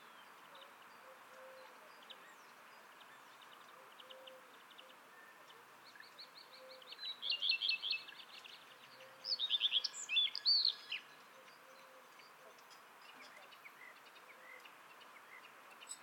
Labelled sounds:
Common Redstart (Phoenicurus phoenicurus)
- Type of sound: song